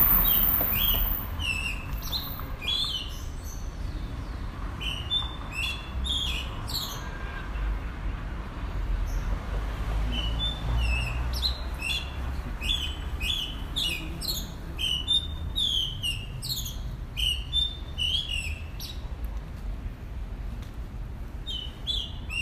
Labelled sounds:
Austral Thrush (Turdus falcklandii)
- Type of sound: song